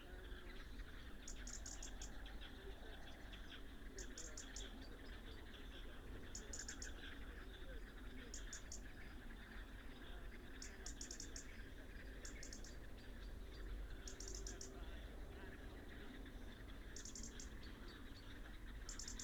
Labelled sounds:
Red-legged Partridge (Alectoris rufa)